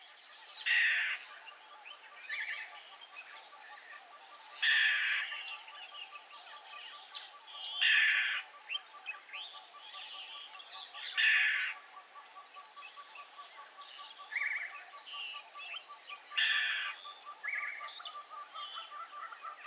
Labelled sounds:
Abyssinian Roller (Coracias abyssinicus)
- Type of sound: call
- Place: Diembéring (fields NE), Oussouye, Casamance, Senegal
- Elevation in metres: 10
- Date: 2017-03-08 07:30
- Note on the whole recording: Single bird calling while sitting in a small tree